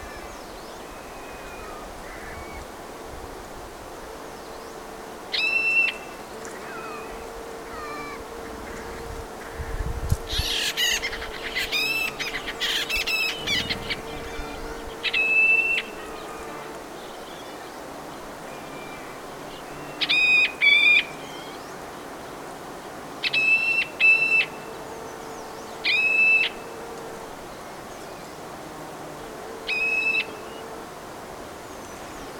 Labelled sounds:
Siberian Nuthatch (Sitta arctica)